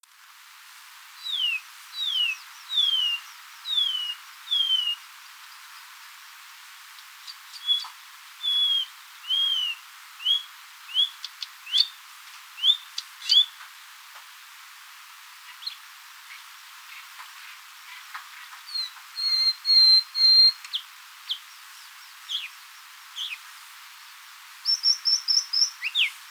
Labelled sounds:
Kalahari Scrub Robin (Cercotrichas paena)
- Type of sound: call
- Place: !Xaus Lodge, Mier, Kgalagadi National Park, Northern Cape, South Africa
- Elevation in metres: 950
- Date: 2018-01-09 08:00